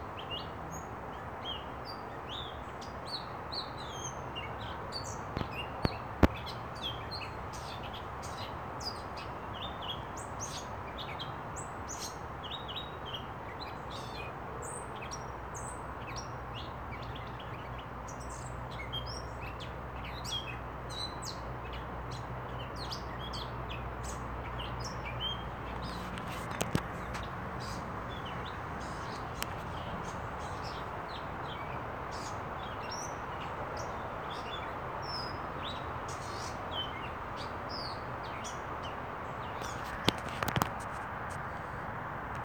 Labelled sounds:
Grey Catbird (Dumetella carolinensis)
- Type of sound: song